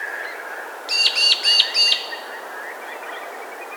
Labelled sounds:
Magpie-lark (Grallina cyanoleuca)
- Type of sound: song
- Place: Mooloolah River NP, Sippy Downs, Queensland, Australia
- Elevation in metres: 10
- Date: 2015-07-08 07:07